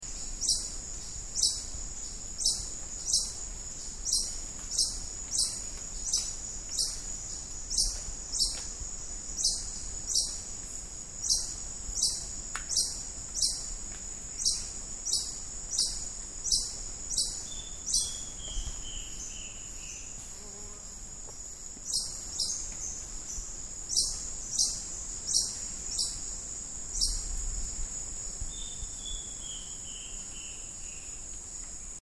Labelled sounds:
Great-billed Hermit (Phaethornis malaris)
- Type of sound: song
- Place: Orellana, Ecuador
- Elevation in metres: 240
- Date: 2012-12-21 10:00
- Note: Male at lek